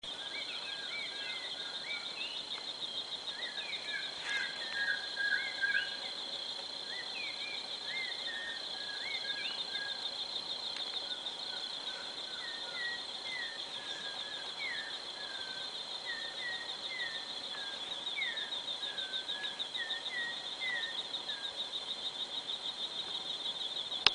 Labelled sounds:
Gorgeted Wood Quail (Odontophorus strophium)
- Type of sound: call
- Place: Municipio de Galan (Santander), Colombia
- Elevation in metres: 2010